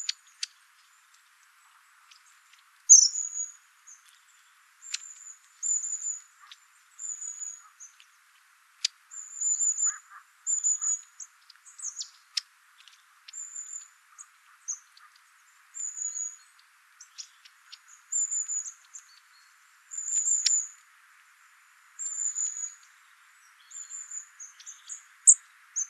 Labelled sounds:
Long-tailed Tit (Aegithalos caudatus)